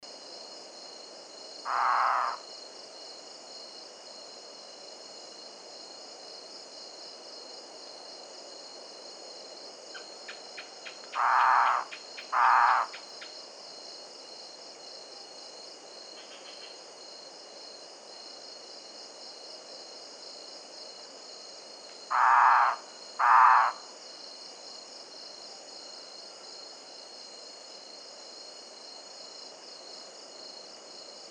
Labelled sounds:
Sunda Frogmouth (Batrachostomus cornutus)
- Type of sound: call
- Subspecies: unknown
- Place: North Siberut, Kepulauan Mentawai, West Sumatra, Indonesia
- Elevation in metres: 50
- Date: 2019-08-23 05:47